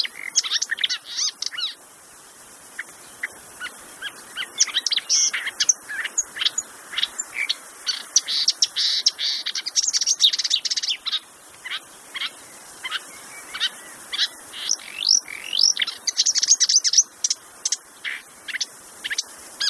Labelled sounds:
Marsh Warbler (Acrocephalus palustris)
- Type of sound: song